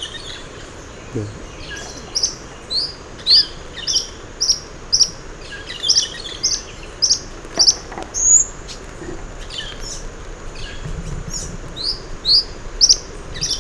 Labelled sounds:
Scaly-breasted Hummingbird (Phaeochroa cuvierii)
- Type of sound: song